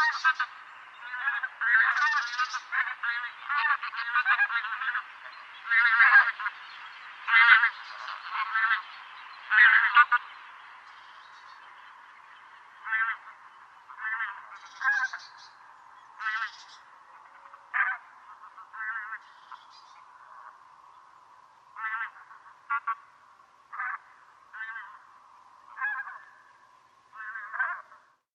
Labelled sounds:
Taiga Bean Goose (Anser fabalis)
- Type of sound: call